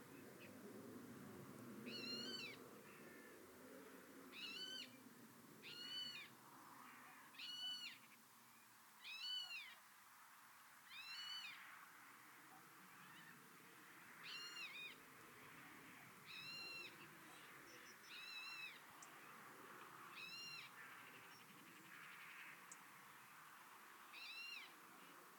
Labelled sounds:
Water Rail (Rallus aquaticus)
- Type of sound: call
- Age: adult
- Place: Goulven, Finistère, Bretagne, France
- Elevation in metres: 0
- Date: 2021-01-08 12:03
- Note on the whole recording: In a inondate reedbed